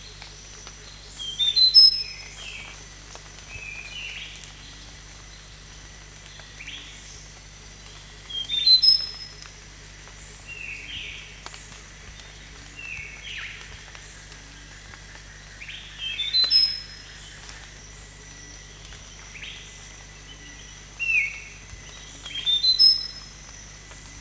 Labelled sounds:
Yellow-bellied Warbler (Abroscopus superciliaris)
- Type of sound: song
- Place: Khao Nor Chu Chi, Krabi, Thailand
- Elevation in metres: 70
- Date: 1988-05-04 09:00